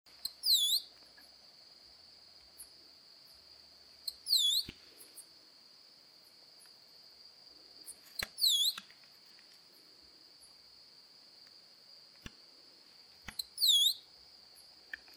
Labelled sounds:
Spot-tailed Nightjar (Hydropsalis maculicaudus)
- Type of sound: song
- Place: Brasília DF., Brazil
- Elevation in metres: 1000
- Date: 2017-10-07 07:48